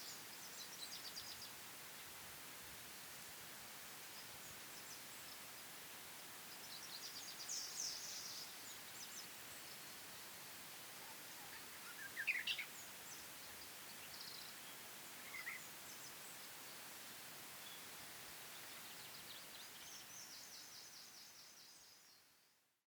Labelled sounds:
Manchurian Bush Warbler (Horornis canturians)
- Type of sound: subsong